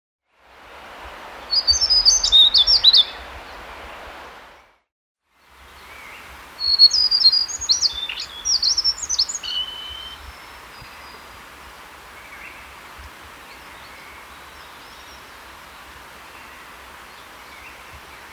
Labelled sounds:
Himalayan Shortwing (Brachypteryx cruralis)
- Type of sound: song
- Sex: male
- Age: adult
- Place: Road between Trongsa and Yotongla, Bhutan
- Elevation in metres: 2900
- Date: 1994-05-04 09:15